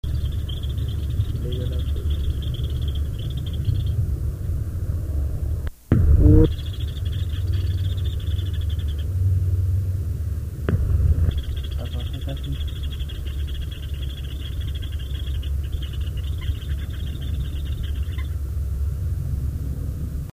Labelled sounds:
Bogota Rail (Rallus semiplumbeus)
- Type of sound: song
- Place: Humedal Jaboque, ciudad de Bogota, Colombia
- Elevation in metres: 2600
- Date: 2006-12-22 08:15